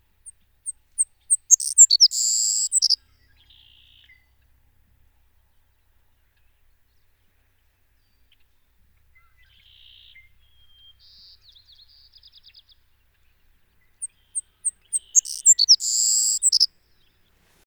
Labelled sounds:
Savannah Sparrow (Passerculus sandwichensis)
- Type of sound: song